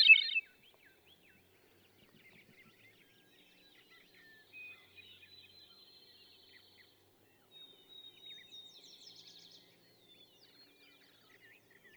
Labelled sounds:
Hermit Thrush (Catharus guttatus)
- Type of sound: song